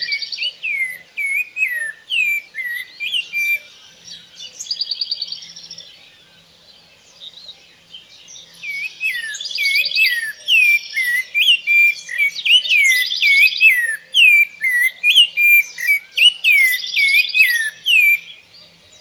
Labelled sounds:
Rufous-bellied Thrush (Turdus rufiventris)
- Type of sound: song